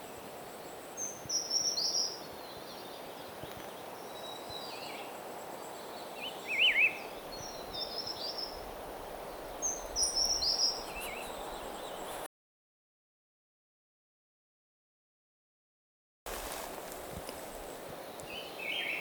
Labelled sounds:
Taiwan Cupwing (Pnoepyga formosana)
- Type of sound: song
- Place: Taiwan, Chiayi County, Taiwan Province
- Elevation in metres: 2800
- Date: 2019-05-16 10:40
- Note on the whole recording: Typical song. Edited: High pass 245Hz, 20db/decade, Amplify 30db